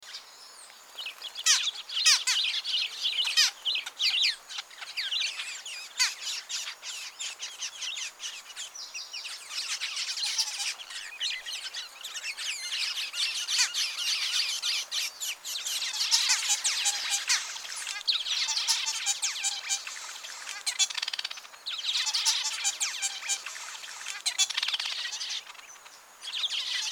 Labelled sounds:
Southern Brown-throated Weaver (Ploceus xanthopterus)
- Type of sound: call
- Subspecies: xanthopterus
- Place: Mvuu, Liwonde, Malawi
- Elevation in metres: 480
- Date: 2015-12-06 16:55